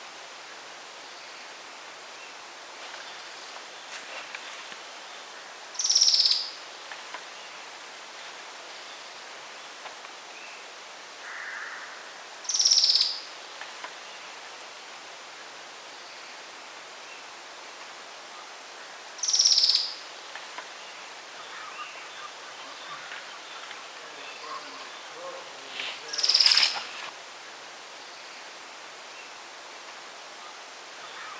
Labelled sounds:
Thorn-tailed Rayadito (Aphrastura spinicauda)
- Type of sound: call
- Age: adult
- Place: Puerto Montt (near Lenca), Llanquihue, Los Lagos, Chile
- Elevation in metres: 480
- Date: 2023-11-03 10:30
- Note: Four calls from single individual in dense bushes